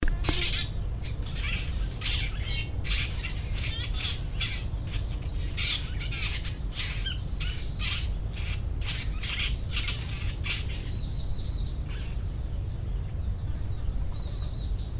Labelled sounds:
Black Drongo (Dicrurus macrocercus)
- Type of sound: song
- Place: Hanoi, Vietnam
- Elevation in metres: 20
- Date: 0205-05-02 12:00
- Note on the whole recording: passage migrant birds